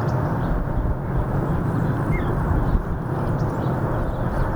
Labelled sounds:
Mountain Bluebird (Sialia currucoides)
- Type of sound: flight call
- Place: Griffith Park (near Los Angeles), Los Angeles County, California, United States
- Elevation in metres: 300
- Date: 2022-11-06 09:00